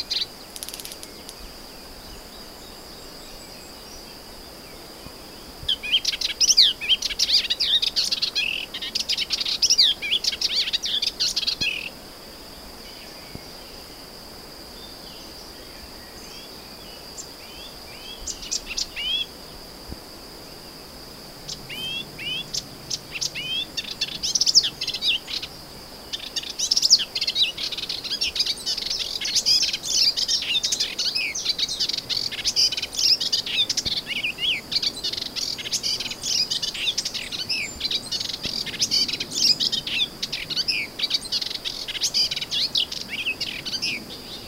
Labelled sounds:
Melodious Warbler (Hippolais polyglotta)
- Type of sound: song